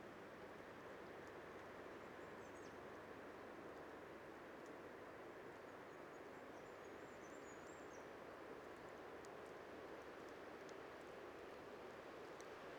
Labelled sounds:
Hazel Grouse (Tetrastes bonasia)
- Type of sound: song